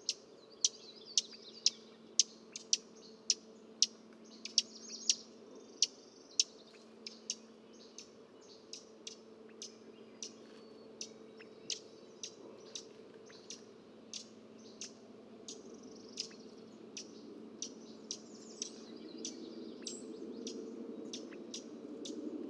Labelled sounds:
Lincoln's Sparrow (Melospiza lincolnii)
- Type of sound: call